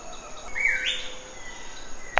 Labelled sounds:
Rufous Piha (Lipaugus unirufus)
- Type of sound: call
- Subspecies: unirufus
- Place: Bosque del Rio Tigre Lodge, Osa Peninsula, Costa Rica
- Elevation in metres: 80
- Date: 2020-03-05 07:00